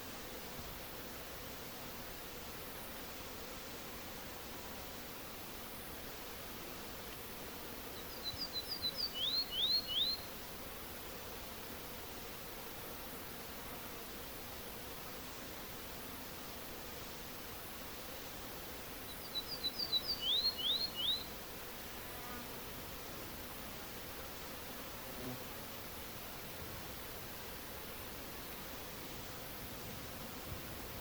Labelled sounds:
Morelet's Seedeater (Sporophila morelleti)
- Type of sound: song